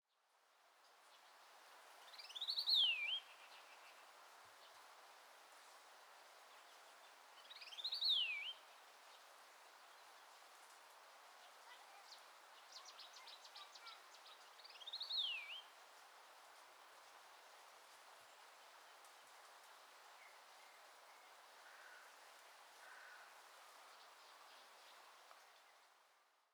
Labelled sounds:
Streaked Laughingthrush (Trochalopteron lineatum)
- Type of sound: subsong
- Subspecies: bilkevitchi
- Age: adult
- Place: Rushon, Vilojati Muxtori Kūhistoni Badaxşon, Tajikistan
- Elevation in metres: 2000
- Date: 2022-06-19 09:30